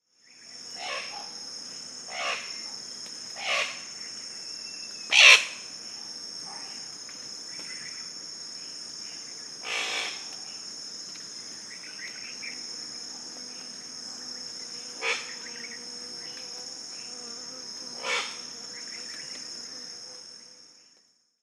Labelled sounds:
Masked Shining Parrot (Prosopeia personata)
- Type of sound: call, flight call
- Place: Navosa, Nadroga-Navosa, Western Division, Fiji
- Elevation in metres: 120
- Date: 2017-04-28 07:00